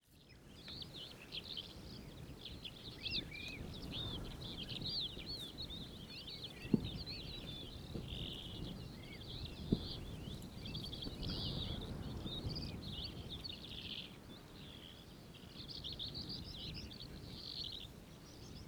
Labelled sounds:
Calandra Lark (Melanocorypha calandra)
- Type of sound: song
- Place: Açude da Apariça, Castro Verde, Beja District, Portugal
- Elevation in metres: 170
- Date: 2023-04-21 15:53